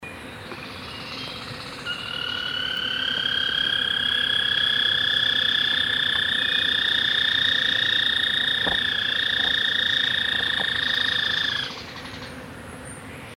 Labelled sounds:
Spillmann's Tapaculo (Scytalopus spillmanni)
- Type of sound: song
- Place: Pichincha: Tandayapa ridge 3 km SSW Tandayapa, Ecuador
- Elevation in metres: 2300
- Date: 1997-05-04 06:30